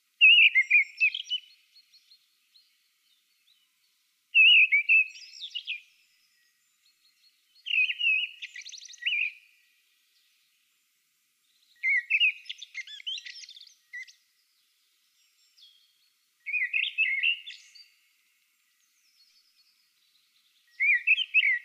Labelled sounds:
Mistle Thrush (Turdus viscivorus)
- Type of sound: song